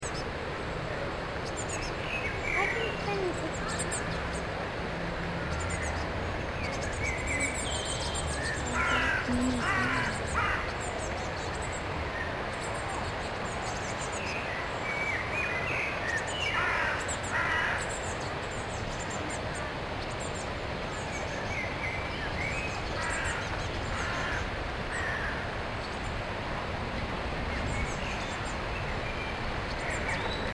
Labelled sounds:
Eurasian Blue Tit (Cyanistes caeruleus)
- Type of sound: call
- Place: Amsterdam, Amsterdam, Noord-Holland, Netherlands
- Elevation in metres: 0
- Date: 2018-05-29 18:00
- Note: Birds calling from trees in a park